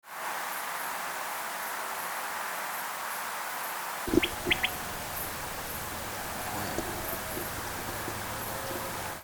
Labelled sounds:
Common Quail (Coturnix coturnix)
- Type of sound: song
- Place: Nové Mlýny middle reservoir, South Moravia, Czech Republic
- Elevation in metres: 150
- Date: 2001-07-27 23:30
- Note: Poor quality. Uttered this one call from nearby fields at an unusual time